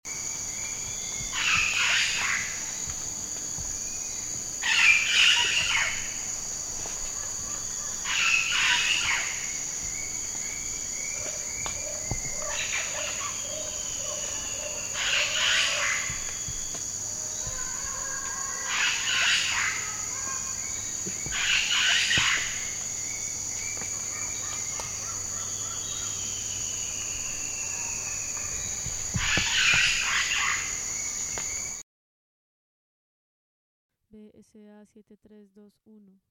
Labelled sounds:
Short-tailed Parrot (Graydidascalus brachyurus)